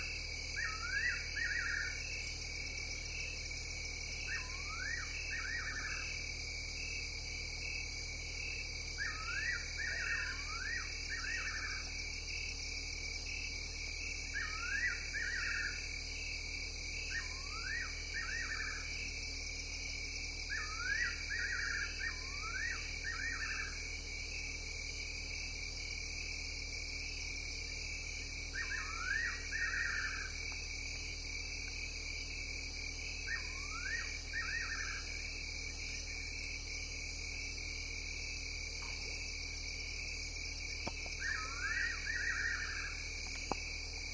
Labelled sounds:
Fiery-necked Nightjar (Caprimulgus pectoralis)
- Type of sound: song